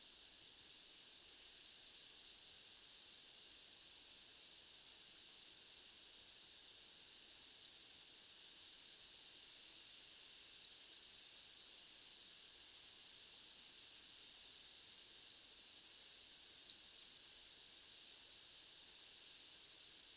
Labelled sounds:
Louisiana Waterthrush (Parkesia motacilla)
- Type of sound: call
- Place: Аројо Секо, Xico, Veracruz, Mexico
- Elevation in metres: 1400
- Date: 2021-01-18 09:00